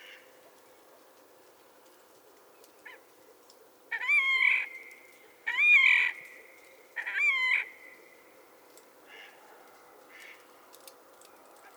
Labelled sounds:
Horned Grebe (Podiceps auritus)